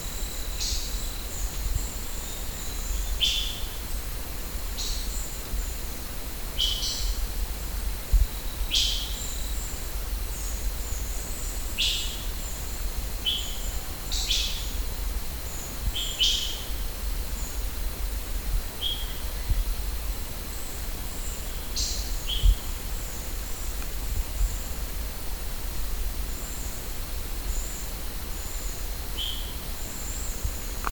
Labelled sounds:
Lesser Melampitta (Melampitta lugubris)
- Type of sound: call